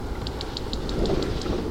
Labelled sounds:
Corn Bunting (Emberiza calandra)
- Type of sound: flight call
- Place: Marsillargues, Hérault, Occitanie, France
- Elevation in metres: 0
- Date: 2021-01-23 10:30